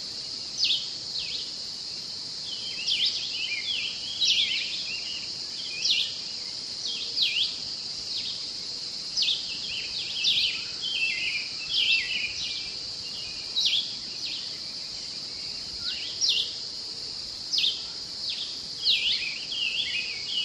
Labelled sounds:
Chivi Vireo (Vireo chivi)
- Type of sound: song